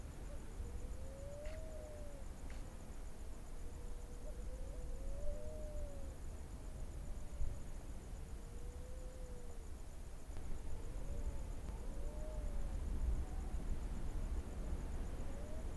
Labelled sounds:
Wedge-tailed Shearwater (Ardenna pacifica)
- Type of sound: song
- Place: Petite Île, Saint Pierre, France
- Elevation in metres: 30
- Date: 2014-02-23 03:30